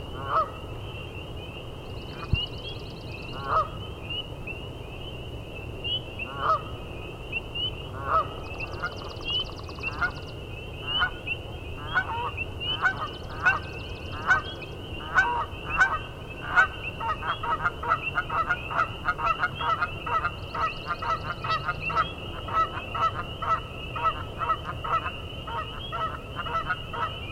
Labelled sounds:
Canada Goose (Branta canadensis)
- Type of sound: call